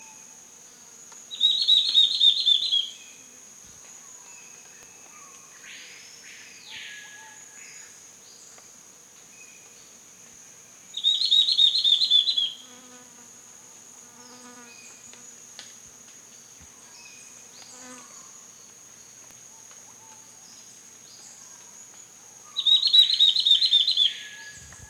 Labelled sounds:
Ferruginous-backed Antbird (Myrmoderus ferrugineus)
- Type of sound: song
- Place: Rio Grande area, Bolivar 100 -, Venezuela
- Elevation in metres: 400
- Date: 2002-07-23 07:00